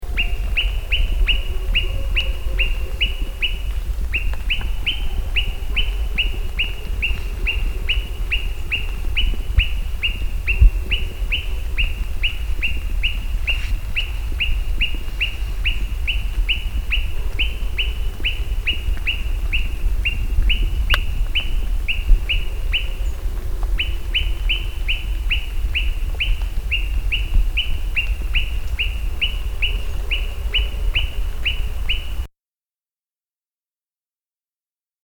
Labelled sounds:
Greater Pewee (Contopus pertinax)
- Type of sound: call
- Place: PM Mexico Mex, Edomex, Rancho Jesus maria
- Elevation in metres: 2400
- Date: 2011-08-27 18:30